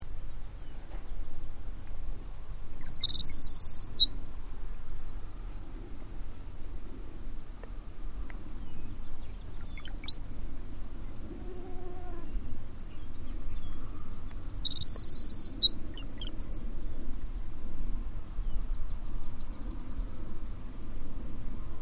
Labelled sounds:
Savannah Sparrow (Passerculus sandwichensis)
- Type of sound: song
- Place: Marble Hot Springs Rd, Plumas Cty, California, United States
- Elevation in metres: 1500
- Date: 2012-06-17 08:18
- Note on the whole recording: Perched on barb-wire fence at close range (~3-5m). Fly near microphone during parts of this extended cut